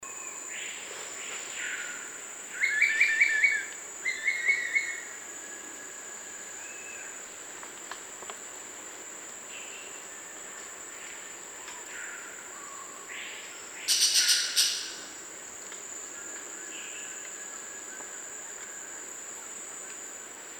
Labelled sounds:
Bright-rumped Attila (Attila spadiceus)
- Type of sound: two different calls
- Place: Cristalino Jungle Lodge, MT, Brazil
- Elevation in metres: 260
- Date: 2003-11-29 08:47
- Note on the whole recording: Cachoeira do Limão - track through terra firme forest